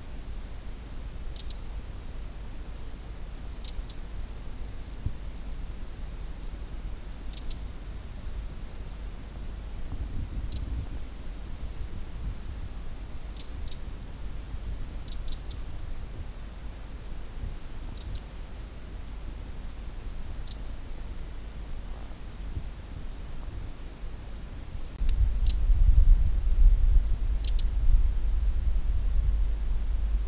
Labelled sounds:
Eurasian Wren (Troglodytes troglodytes)
- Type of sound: alarm call